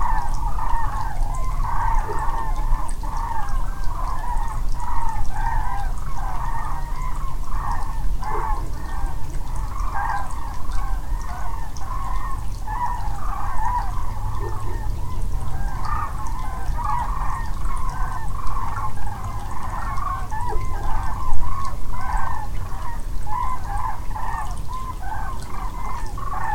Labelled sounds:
Common Crane (Grus grus)